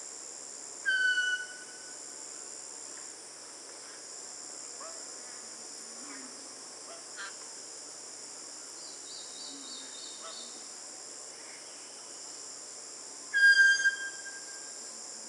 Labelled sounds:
Eclectus Parrot (Eclectus roratus)
- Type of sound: call